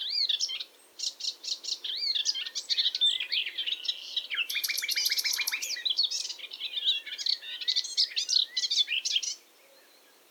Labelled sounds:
Melodious Warbler (Hippolais polyglotta)
- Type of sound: song